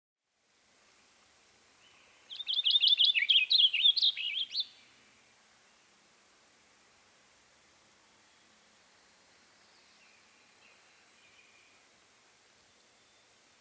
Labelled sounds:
Purple Finch (Haemorhous purpureus)
- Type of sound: call, song
- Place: Mt Mansfield, Vermont, United States
- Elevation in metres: 1000
- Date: 2012-05-31 07:13
- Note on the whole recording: one faint call at end